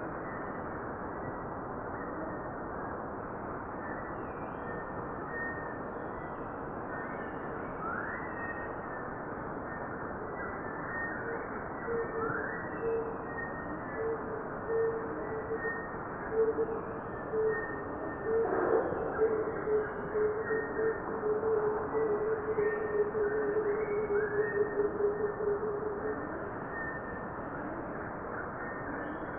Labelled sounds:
Tambourine Dove (Turtur tympanistria)
- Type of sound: song